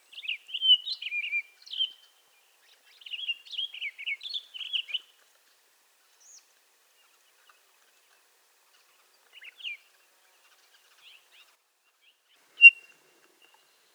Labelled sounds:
Townsend's Solitaire (Myadestes townsendi)